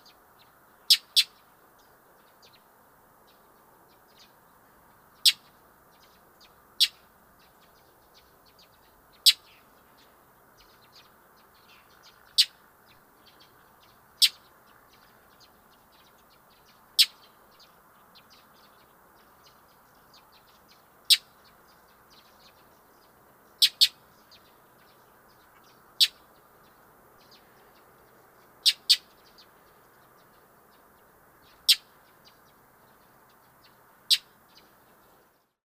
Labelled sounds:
Northern Mockingbird (Mimus polyglottos)
- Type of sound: call